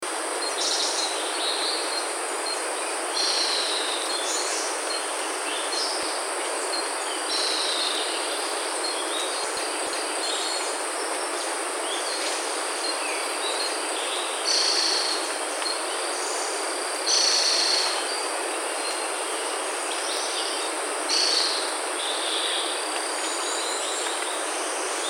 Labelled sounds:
Javan Trogon (Apalharpactes reinwardtii)
- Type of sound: call
- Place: Gunung Halimun National Park, Java, Indonesia
- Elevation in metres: 1000
- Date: 2012-11-03 10:00